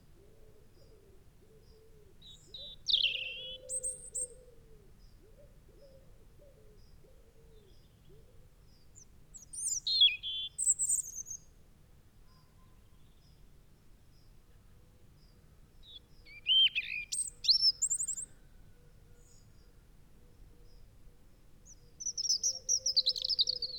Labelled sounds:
European Robin (Erithacus rubecula)
- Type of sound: song